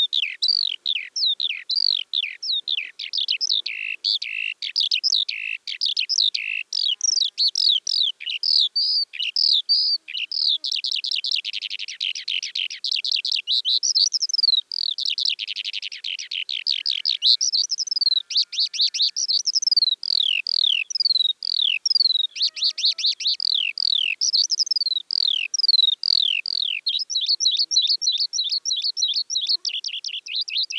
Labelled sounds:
Eurasian Skylark (Alauda arvensis)
- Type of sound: song